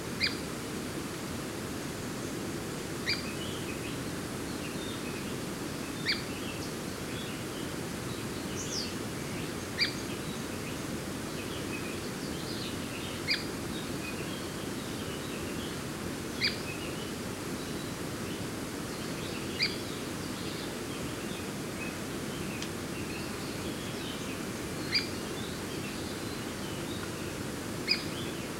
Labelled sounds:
Sulphur-bellied Tyrannulet (Mecocerculus minor)
- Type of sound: dawn song